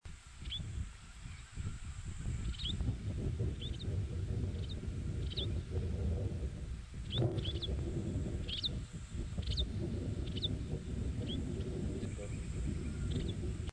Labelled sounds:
Brown-and-yellow Marshbird (Pseudoleistes virescens)
- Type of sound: flight call
- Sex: female, male
- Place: Estancia S. Juan Poriahu, Corrientes -27.42, -57.11, Argentina
- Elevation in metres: 70
- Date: 1998-05-24 18:00
- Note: Flight calls of a group of six birds